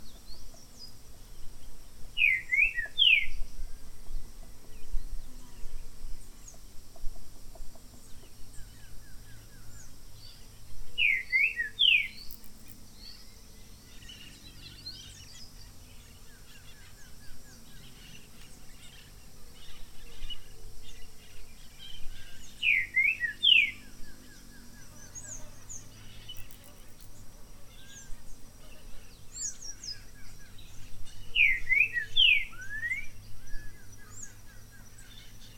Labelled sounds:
Green-winged Saltator (Saltator similis)
- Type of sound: song
- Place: Botucatu, São Paulo, Brazil
- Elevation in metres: 850
- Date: 2018-12-31 09:00